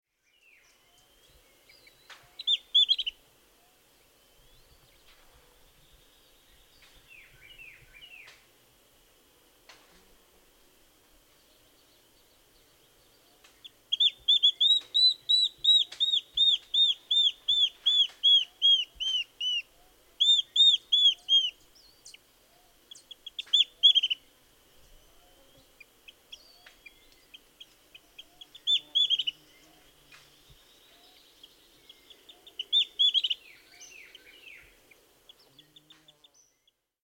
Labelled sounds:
Pale-tipped Inezia (Inezia caudata)
- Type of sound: song
- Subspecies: caudata
- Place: Awala-Yalimapo, digue, French Guiana
- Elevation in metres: 2
- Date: 2007-09-01